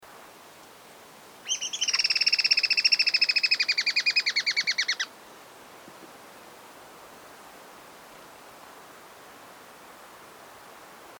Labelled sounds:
Black-crested Tit-Tyrant (Anairetes nigrocristatus)
- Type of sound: song
- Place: Utuana NR, Loja, Ecuador
- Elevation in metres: 2500
- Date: 2018-03-27